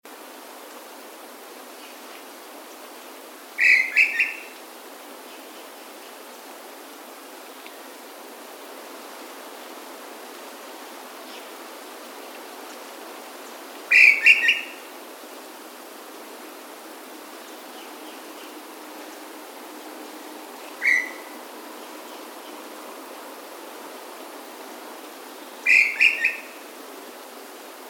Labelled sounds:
Brown Tinamou (Crypturellus obsoletus)
- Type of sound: short song
- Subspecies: traylori
- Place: San Pedro, Manu road, Cuzco, Peru
- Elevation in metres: 1400
- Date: 2005-10-18 09:20
- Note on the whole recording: Response to playback from a bird in very dense second growth beside road in upper tropical cloudforest. Subspecies identity assumed based on photos of a bird at this site in 2010